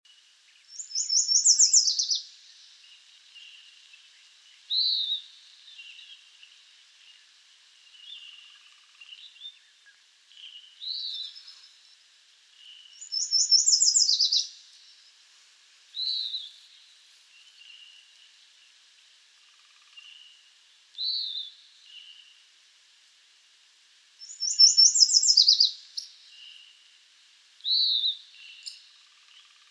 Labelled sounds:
American Yellow Warbler (Setophaga aestiva)
- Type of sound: song
- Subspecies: brewsteri
- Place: Mike's Sky Rancho, Sierra San Pedro Martir, Baja California, Mexico
- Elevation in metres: 1200
- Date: 2021-05-18 10:09